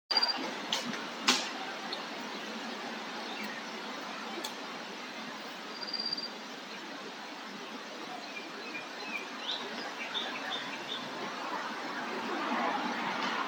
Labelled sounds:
Rufous-faced Warbler (Abroscopus albogularis)
- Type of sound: song
- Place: Nanjing, Jiangsu, China
- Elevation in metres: 80
- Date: 2021-04-29 12:14